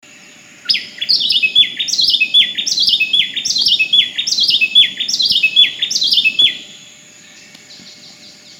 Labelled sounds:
Riverside Wren (Cantorchilus semibadius)
- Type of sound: song
- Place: Punta Leona, Costa Rica
- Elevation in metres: 60
- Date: 2017-11-21 16:00